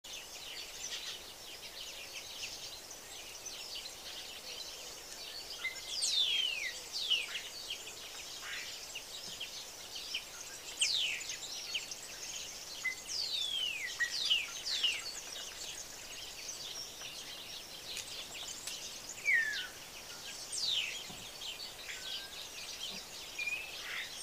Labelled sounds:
Spotless Starling (Sturnus unicolor)
- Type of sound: call
- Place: arroyo algarbe, hinojos, huelva, andalucía, Spain
- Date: 2016-02-17
- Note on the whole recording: Grabado en un arroyo con un hilo de agua corriente, tupido de zarzas y con algunos álamos dispersos dentro de la maleza. Hace de linde entre un trigal y un olivar